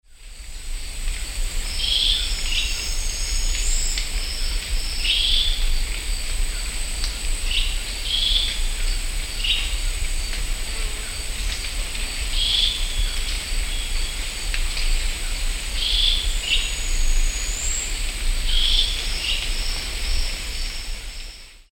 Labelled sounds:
Fulvous-vented Euphonia (Euphonia fulvicrissa)
- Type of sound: call
- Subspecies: purpurascens
- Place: Esmeraldas: Corriente Grande, Río Chimbagal, Ecuador
- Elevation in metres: 100
- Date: 2001-04-24